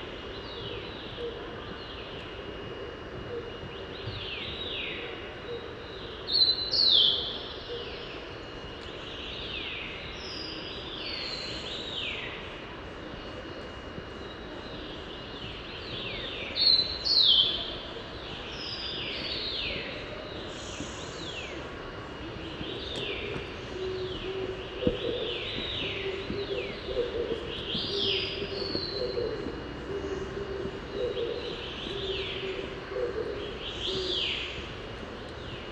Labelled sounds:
Oriental Turtle Dove (Streptopelia orientalis)
- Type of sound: song